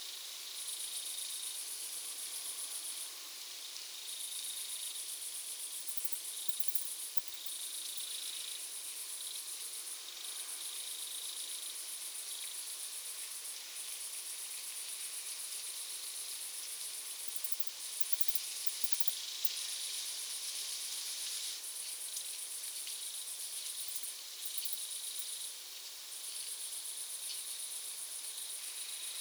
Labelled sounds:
Alpine Saw Bush-cricket (Barbitistes obtusus)